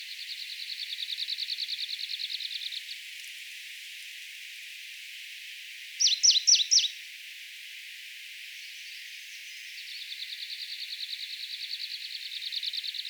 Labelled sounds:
Dusky Warbler (Phylloscopus fuscatus)
- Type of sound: song